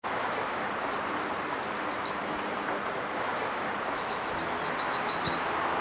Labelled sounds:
Tropical Gnatcatcher (Polioptila plumbea)
- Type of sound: song
- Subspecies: bilineata
- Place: Parque Metropolitano, Panama City, Panama
- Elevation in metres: 20
- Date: 2009-01-16